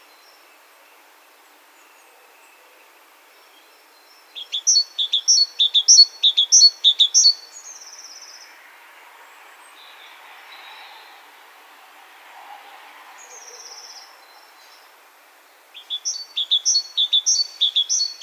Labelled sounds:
Great Tit (Parus major)
- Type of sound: song